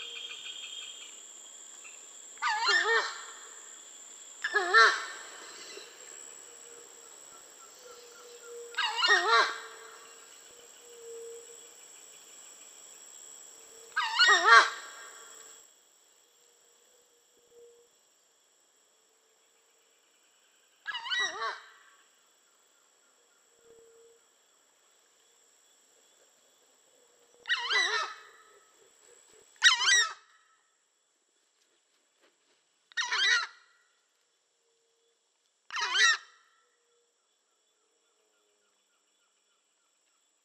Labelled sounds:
Southern Screamer (Chauna torquata)